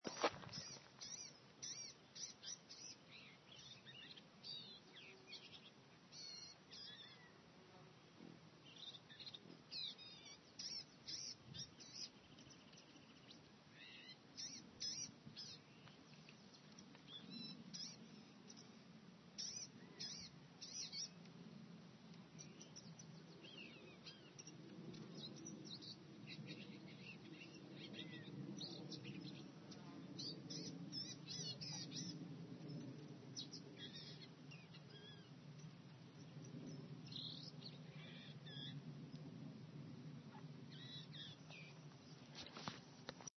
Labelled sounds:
Blue-grey Gnatcatcher (Polioptila caerulea)
- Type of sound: begging call
- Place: Cupertino, Santa Clara County, California, United States
- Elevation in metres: 322
- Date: 2016-05-02 13:00
- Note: Recorded using an iPhone 6; recording unmodified. Juvenile (presumed) Blue-gray Gnatcatcher begging in chaparral; adult nearby. Location is the Upper High Meadow Trail in Rancho San Antonio, Cupertino, CA